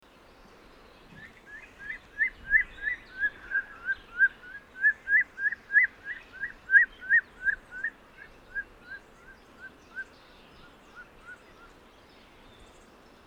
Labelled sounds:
Crowned Eagle (Stephanoaetus coronatus)
- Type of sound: call
- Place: Harenna Forest, Ethiopia
- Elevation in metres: 2100
- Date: 2015-01-02 10:30
- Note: calls from a pair of birds soaring very high over primary forest